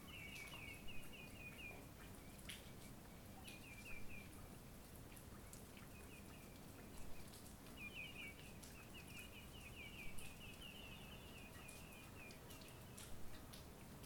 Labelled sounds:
Common Greenshank (Tringa nebularia)
- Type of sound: nocturnal flight call